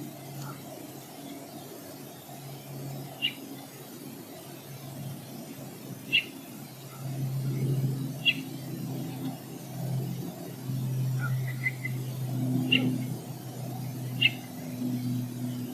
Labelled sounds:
Eurasian Tree Sparrow (Passer montanus)